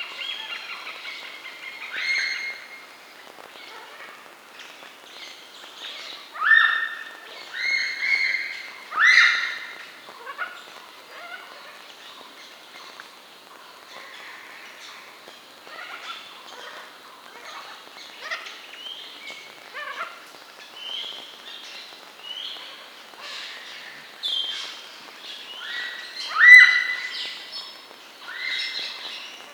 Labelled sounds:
Tickell's Brown Hornbill (Anorrhinus tickelli)
- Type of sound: call